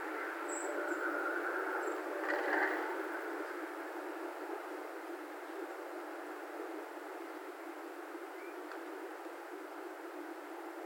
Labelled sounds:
Common Blackbird (Turdus merula)
- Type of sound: call
- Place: Bobingen / Schwettinger -in Bayern, Germany
- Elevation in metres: 516
- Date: 2020-01-04